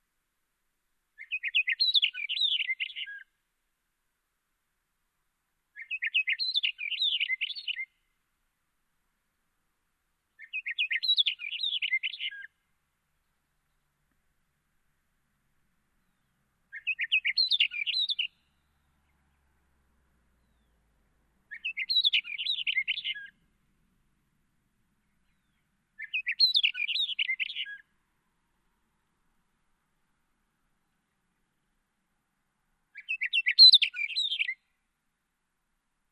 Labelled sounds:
Hume's Wheatear (Oenanthe albonigra)
- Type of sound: song